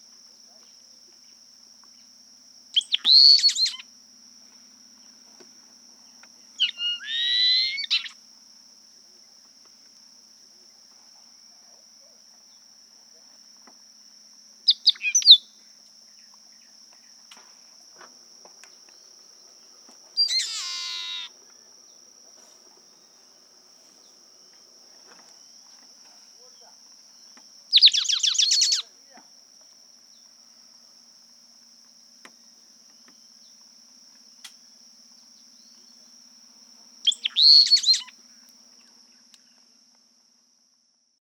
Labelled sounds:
Yellow-winged Blackbird (Agelasticus thilius)
- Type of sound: song